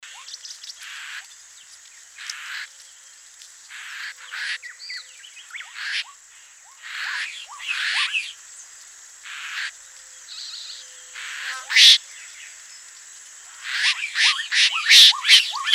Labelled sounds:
Black-capped Donacobius (Donacobius atricapilla)
- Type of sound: duet, song
- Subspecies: atricapilla
- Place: fields S of Peperpot plantation, Meerzorg, Commewijne, Suriname
- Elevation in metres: 10
- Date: 2019-08-08 07:58
- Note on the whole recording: Two birds duetting